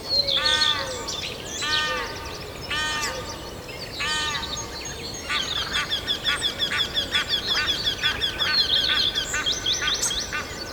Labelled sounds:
Eurasian Wryneck (Jynx torquilla)
- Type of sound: song